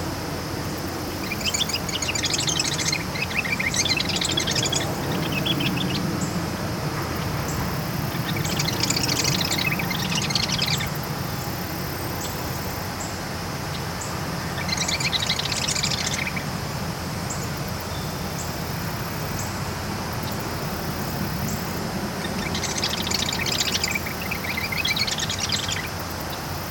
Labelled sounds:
Marsh Wren (Cistothorus palustris)
- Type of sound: song